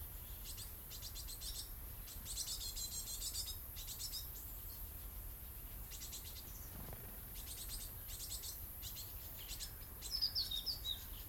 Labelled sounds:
Great Tit (Parus major)
- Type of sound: begging call